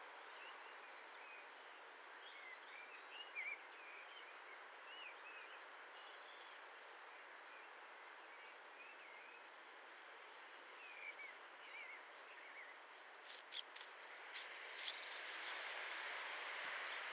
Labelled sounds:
Tree Pipit (Anthus trivialis)